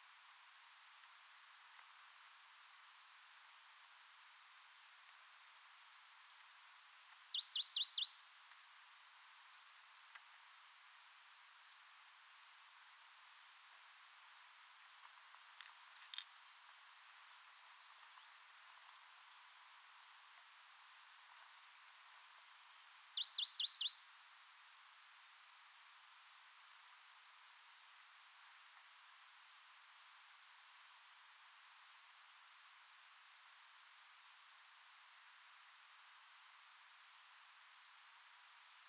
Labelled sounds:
Dusky Warbler (Phylloscopus fuscatus)
- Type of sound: song